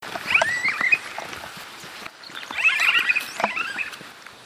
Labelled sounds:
Smooth-billed Ani (Crotophaga ani)
- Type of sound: call
- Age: adult
- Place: Parque Estadual Altamiro de Moura Pacheco, Goianápolis, Goiás, Brazil
- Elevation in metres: 800
- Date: 2022-08-06 9:14